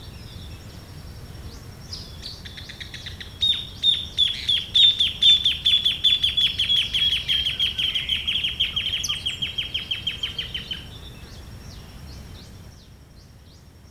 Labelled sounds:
Greater Thornbird (Phacellodomus ruber)
- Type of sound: song
- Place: Victoria, Entre Ríos, Argentina
- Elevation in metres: 10
- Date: 2021-10-30 10:30